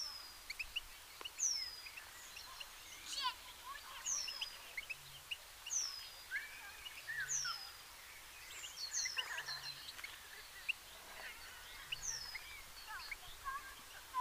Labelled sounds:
Eurasian Penduline Tit (Remiz pendulinus)
- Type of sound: call male